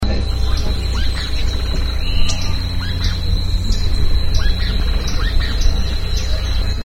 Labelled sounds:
Pale-breasted Spinetail (Synallaxis albescens)
- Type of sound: song
- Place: Vereda Cumaca, Municipio de Tibacuy, Cundinamarca, Colombia
- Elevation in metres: 1510
- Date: 2010-01-02 07:00